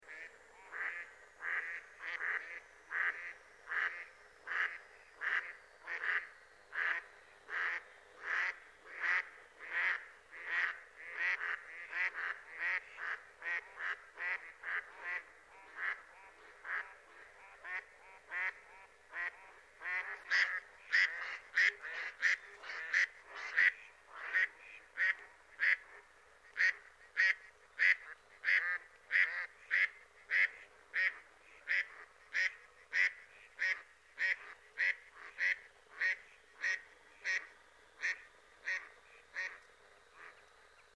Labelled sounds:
Mallard (Anas platyrhynchos)
- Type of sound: call
- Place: Ryholm, Västergötland, Sweden
- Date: 2007-04-06
- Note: call from male